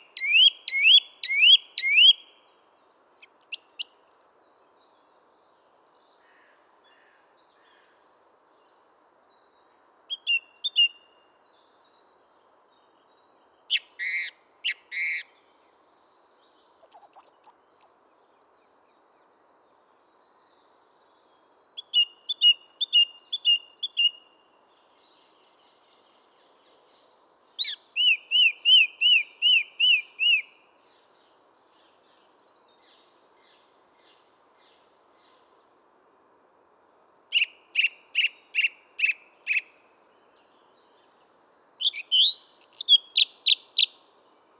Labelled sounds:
Song Thrush (Turdus philomelos)
- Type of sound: song